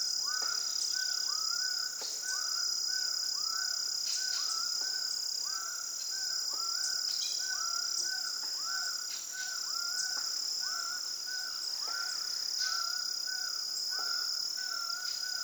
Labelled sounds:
Laughing Falcon (Herpetotheres cachinnans)
- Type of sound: call